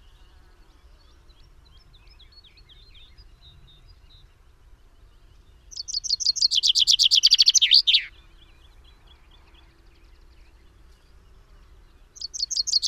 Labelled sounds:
Common Chaffinch (Fringilla coelebs)
- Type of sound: song